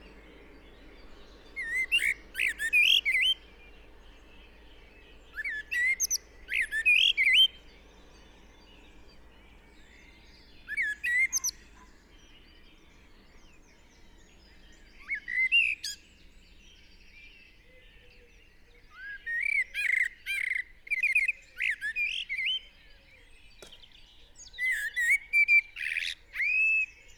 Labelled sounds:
Common Blackbird (Turdus merula)
- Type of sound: song
- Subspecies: merula
- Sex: male
- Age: adult
- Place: Ryedale District (near Helperthorpe), North Yorkshire, England, United Kingdom
- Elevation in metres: 80
- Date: 2020-04-09 06:43